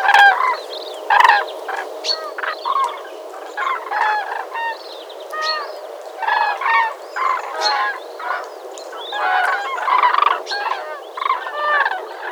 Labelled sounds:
Common Crane (Grus grus)
- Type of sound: flight call